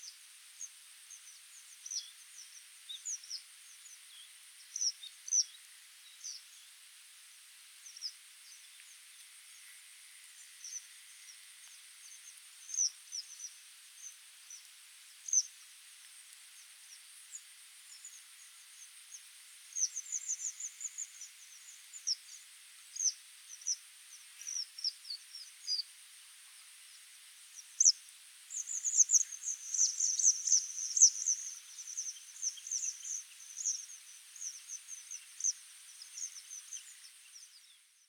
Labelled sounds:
Eastern Yellow Wagtail (Motacilla tschutschensis)
- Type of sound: flight call